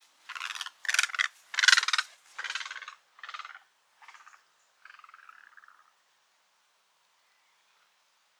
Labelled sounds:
Great Egret (Ardea alba)
- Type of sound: call
- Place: Bernissart, Hainaut, Région wallonne, Belgium
- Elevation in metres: 20
- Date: 2015-10-15 08:00